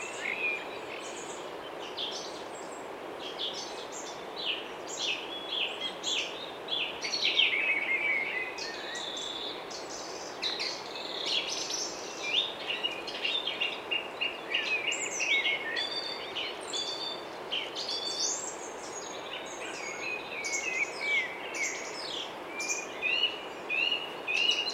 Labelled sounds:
Song Thrush (Turdus philomelos)